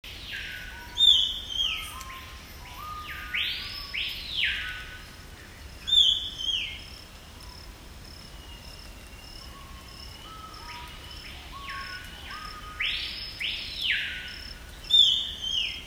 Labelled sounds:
Ringed Antpipit (Corythopis torquatus)
- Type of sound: song
- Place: Centro de Investigación y Conservación de Río Los Amigos (CICRA), Peru
- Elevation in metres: 260
- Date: 2018-08-01 07:00